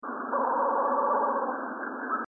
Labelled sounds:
Large Frogmouth (Batrachostomus auritus)
- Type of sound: song
- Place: Sungai Wain Protection Forest, East Kalimantan, Borneo, Indonesia
- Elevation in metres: 50
- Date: 2005-04-25
- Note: At dawn. One bird calling close to camp Djamaludin, next to river